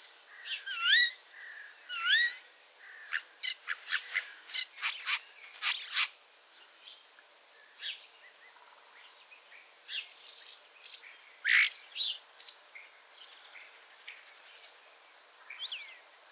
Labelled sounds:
Common Starling (Sturnus vulgaris)